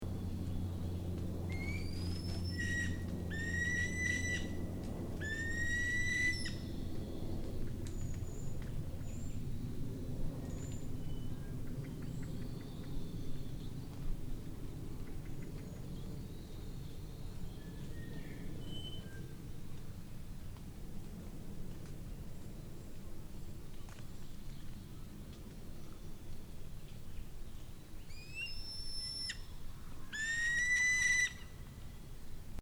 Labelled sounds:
New Zealand Falcon (Falco novaeseelandiae)
- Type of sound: call
- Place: Mapara Forest Reserve, New Zealand
- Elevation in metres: 750
- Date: 2010-04-28 09:30